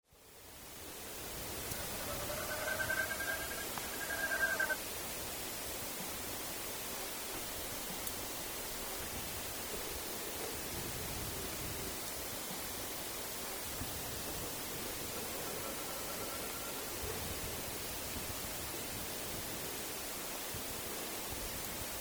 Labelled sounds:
Magellanic Snipe (Gallinago magellanica)
- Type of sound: Winnowing display sound
- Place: Below Farellones-Curve 30, Chile
- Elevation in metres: 2180
- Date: 2007-11-01 05:30
- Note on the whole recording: This is just above the reported altutude range, 30 min. before dawn